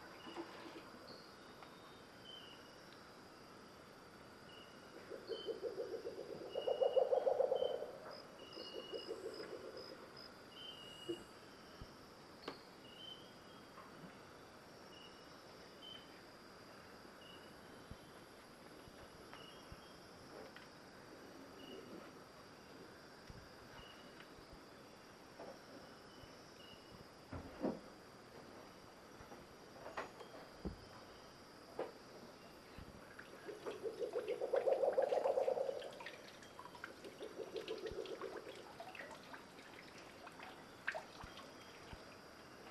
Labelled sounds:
Band-bellied Owl (Pulsatrix melanota)
- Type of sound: song